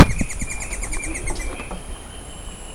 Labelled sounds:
Green-tailed Goldenthroat (Polytmus theresiae)
- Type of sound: song
- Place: São Sebastião do Uatumã, Amazonas, Brazil
- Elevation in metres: 10
- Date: 2016-07-06 16:00